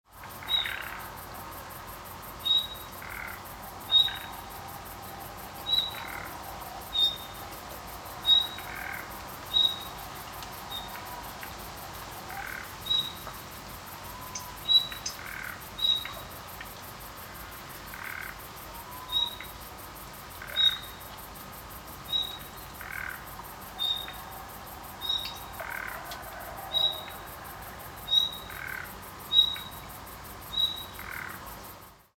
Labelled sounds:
Common Nightingale (Luscinia megarhynchos)
- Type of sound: alarm call, call
- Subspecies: megarhynchos
- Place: Pag (near Novalja), Općina Novalja, Ličko-senjska županija, Croatia
- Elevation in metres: 10
- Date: 2021-08-14 21:00